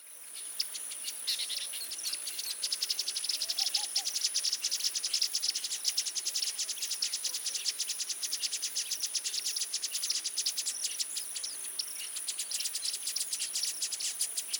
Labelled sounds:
Bar-breasted Firefinch (Lagonosticta rufopicta)
- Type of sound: begging call, call
- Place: Plaine du Sô, Abomey-Calavi, Benin
- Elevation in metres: 0
- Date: 2019-02-03 09:30
- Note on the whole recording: Two adults with a begging juv., fed by one of the adults